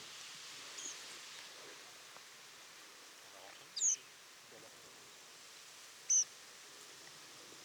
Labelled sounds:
Tree Pipit (Anthus trivialis)
- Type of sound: call, flight call, raspy call
- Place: Zereg, Khovd, Mongolia
- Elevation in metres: 1100
- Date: 2022-09-04 08:30